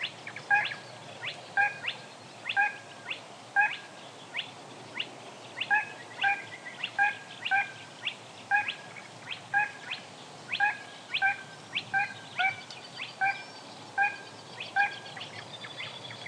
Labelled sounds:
Little Crake (Zapornia parva)
- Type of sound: song